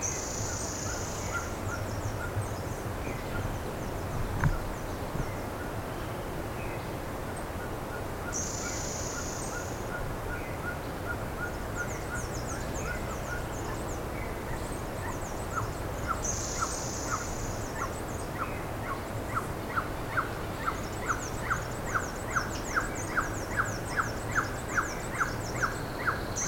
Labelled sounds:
Andean Guan (Penelope montagnii)
- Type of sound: call